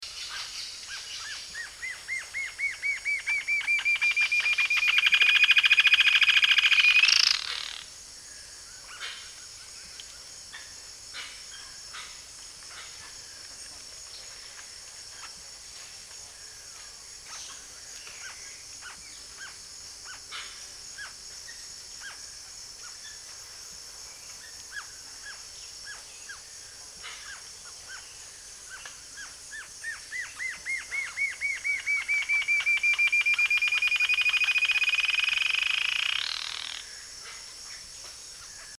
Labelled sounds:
Yellow-billed Jacamar (Galbula albirostris)
- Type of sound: song
- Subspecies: chalcocephala
- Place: Yasuní Research Station, Parque Nacional Yasuní, Orellana, Ecuador
- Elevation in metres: 250
- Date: 2010-08-23 09:10